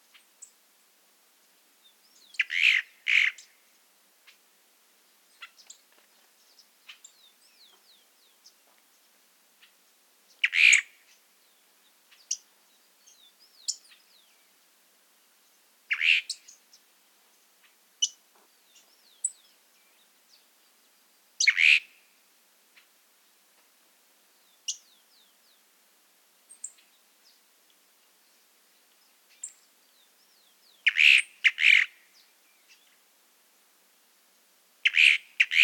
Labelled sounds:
Chalk-browed Mockingbird (Mimus saturninus)
- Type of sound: song